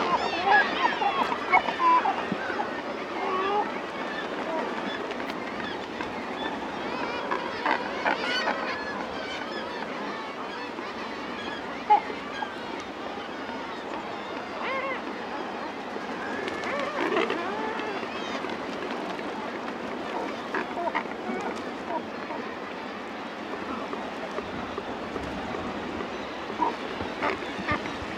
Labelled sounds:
European Shag (Gulosus aristotelis)
- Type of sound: call